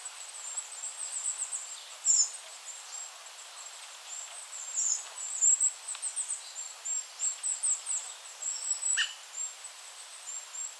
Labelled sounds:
Goldcrest (Regulus regulus)